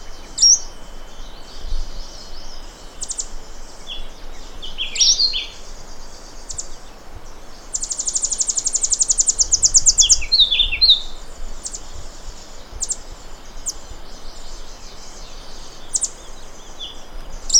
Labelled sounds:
Bianchi's Warbler (Phylloscopus valentini)